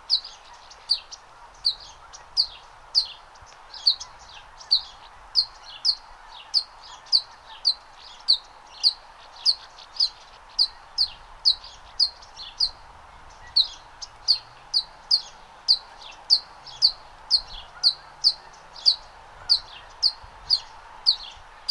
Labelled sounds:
Abert's Towhee (Melozone aberti)
- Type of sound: call